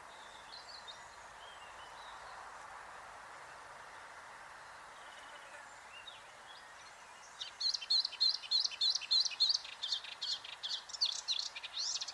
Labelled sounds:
Melodious Warbler (Hippolais polyglotta)